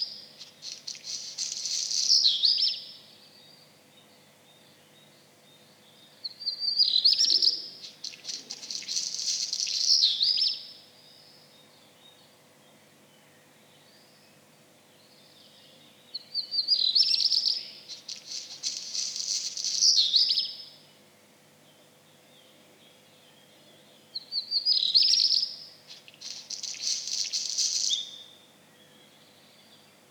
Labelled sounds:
Black Redstart (Phoenicurus ochruros)
- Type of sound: song